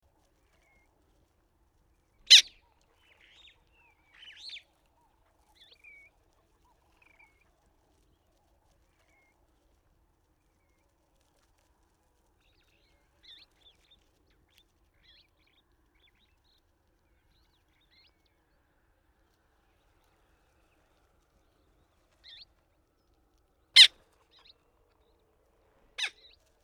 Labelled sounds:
Stresemann's Bushcrow (Zavattariornis stresemanni)
- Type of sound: call
- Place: Soda Plain, Ethiopia
- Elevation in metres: 1500
- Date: 2015-01-06 06:30
- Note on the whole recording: natural vocalization; calls from one or two of a group of eight or so birds foraging on the ground on an open, overgrazed savanna